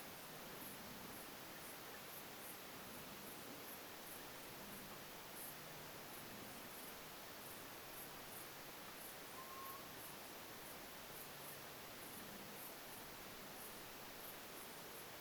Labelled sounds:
Little Owl (Athene noctua)
- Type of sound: call